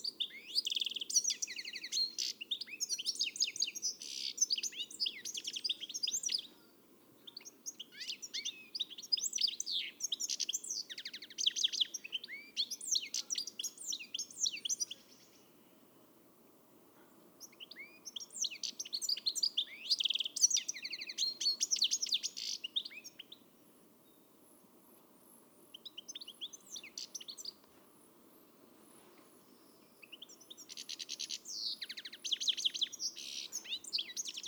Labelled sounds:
European Goldfinch (Carduelis carduelis)
- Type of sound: song